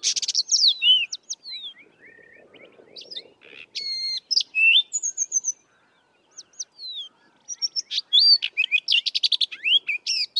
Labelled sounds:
Sabota Lark (Calendulauda sabota)